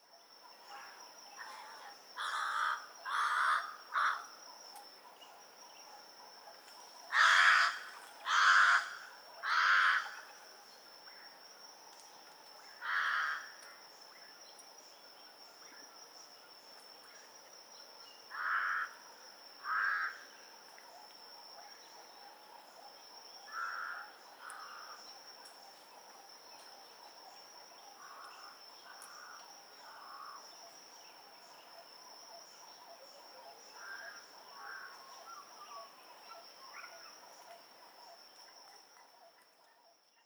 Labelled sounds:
Pied Crow (Corvus albus)
- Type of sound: flight call
- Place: Djibelor, Ziguinchor, Casamance, Senegal
- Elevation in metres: 30
- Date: 2019-01-17 08:30
- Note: Single bird flying over the forest